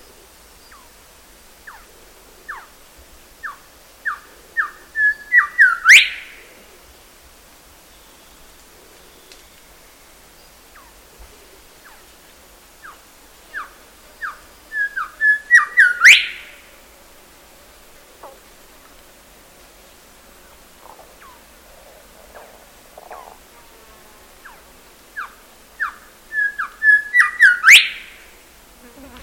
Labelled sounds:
Black-chinned Whistler (Pachycephala mentalis)